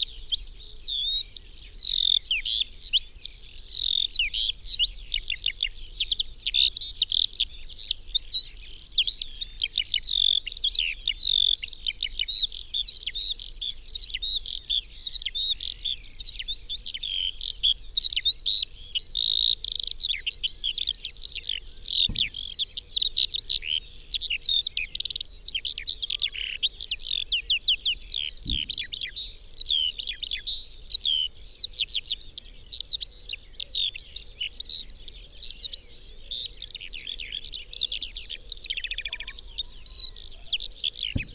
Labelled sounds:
Eurasian Skylark (Alauda arvensis)
- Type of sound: song